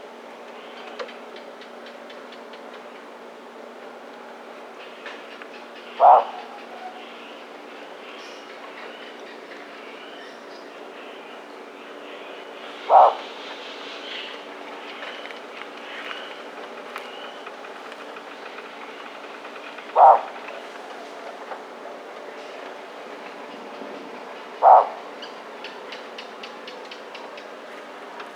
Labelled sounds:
Mantanani Scops Owl (Otus mantananensis)
- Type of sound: call